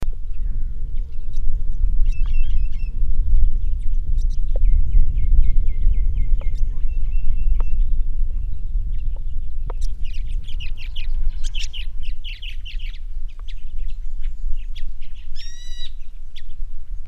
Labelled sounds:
Grey-headed Lovebird (Agapornis canus)
- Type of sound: call, flight call
- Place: Amoronjia-Orangéa, Diana, Antsiranana Province, Madagascar
- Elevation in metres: 80
- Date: 2021-02-27 16:35